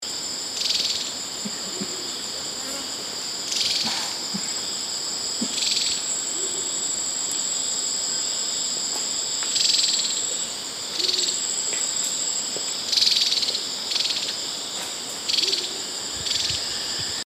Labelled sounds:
Ferruginous-backed Antbird (Myrmoderus ferrugineus)
- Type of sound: alarm call
- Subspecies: ferrugineus
- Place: Saül, French Guiana
- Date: 2010-02-13 15:00